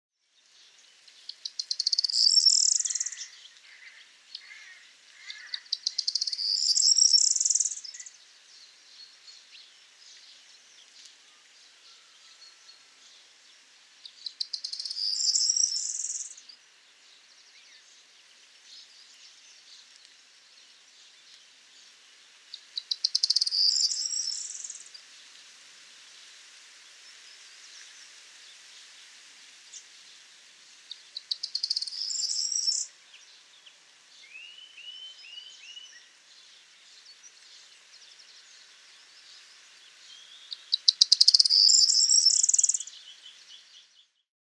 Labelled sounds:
Corn Bunting (Emberiza calandra)
- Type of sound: song
- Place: Arcos, Estremoz, Évora, Portugal
- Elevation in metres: 420
- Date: 2018-05-04 07:30